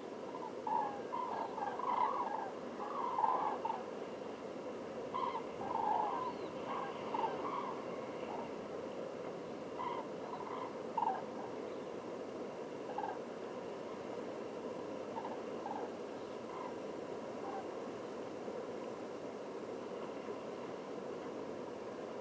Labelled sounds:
Common Crane (Grus grus)
- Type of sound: nocturnal flight call